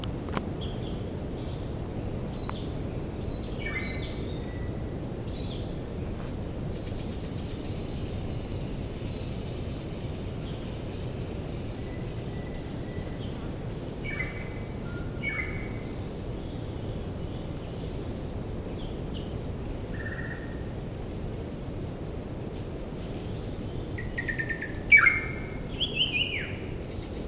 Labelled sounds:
Greater Racket-tailed Drongo (Dicrurus paradiseus)
- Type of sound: call
- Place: Alas Purwo National Park, Indonesia
- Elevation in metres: 5
- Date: 2016-09-04 10:30